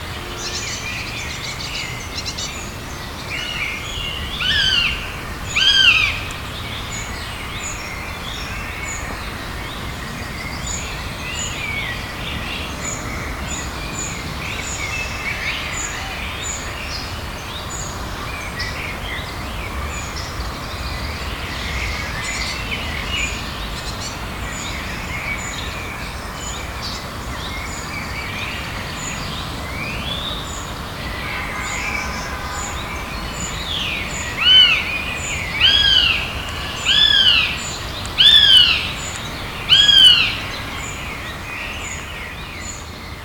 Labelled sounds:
Northern Goshawk (Accipiter gentilis)
- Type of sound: begging call
- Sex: female
- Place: Berlin, Germany
- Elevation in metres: 40
- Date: 2018-06-01 17:58
- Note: Same location and date as XC418039